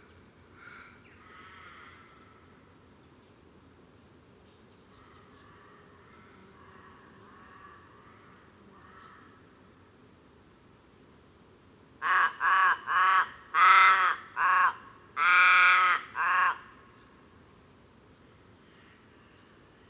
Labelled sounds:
Forest Raven (Corvus tasmanicus)
- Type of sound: call